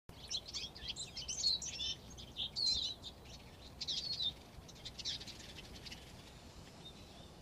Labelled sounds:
Eurasian Siskin (Spinus spinus)
- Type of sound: call, subsong
- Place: Dahme-Spreewald (near Heidesee), Brandenburg, Germany
- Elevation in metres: 40
- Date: 2015-01-26 09:30